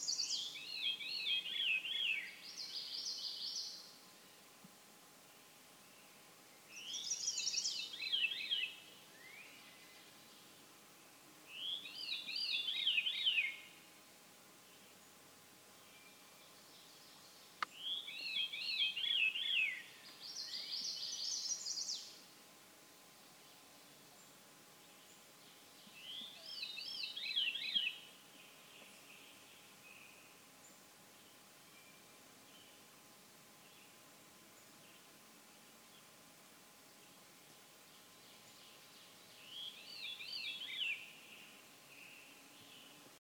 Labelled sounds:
Veery (Catharus fuscescens)
- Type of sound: alarm call